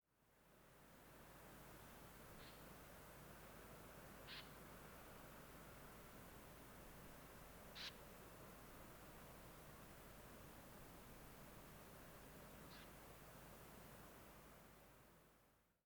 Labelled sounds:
Common Snipe (Gallinago gallinago)
- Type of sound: nocturnal flight call
- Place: Rùm, Highland Council, Scotland, United Kingdom
- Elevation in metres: 10
- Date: 2021-09-13 05:28